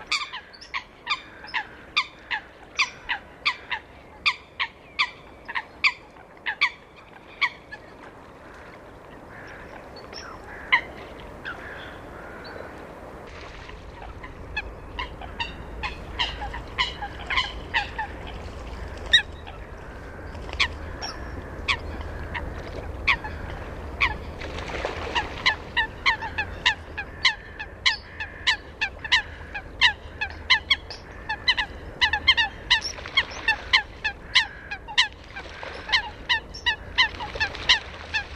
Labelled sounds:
Eurasian Coot (Fulica atra)
- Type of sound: call